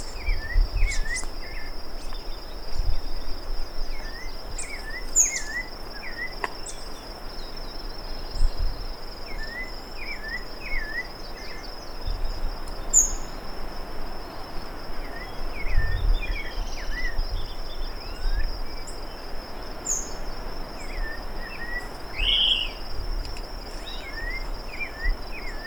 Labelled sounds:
Yellow-bellied Elaenia (Elaenia flavogaster)
- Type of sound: call